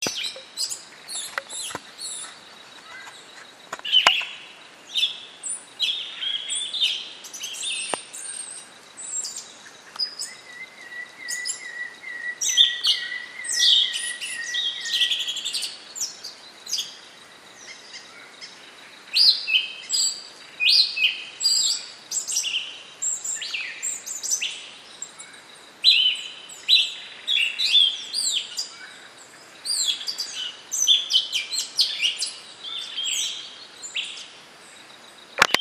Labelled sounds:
Yellow-legged Thrush (Turdus flavipes)
- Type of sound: song
- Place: Praia Grande, Brazil
- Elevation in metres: 100
- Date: 2016-11-27 08:30